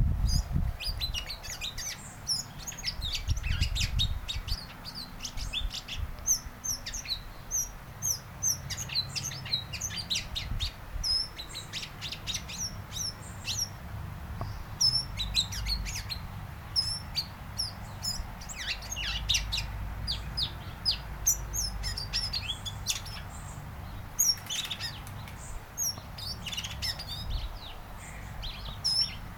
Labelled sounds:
Malachite Sunbird (Nectarinia famosa)
- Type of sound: song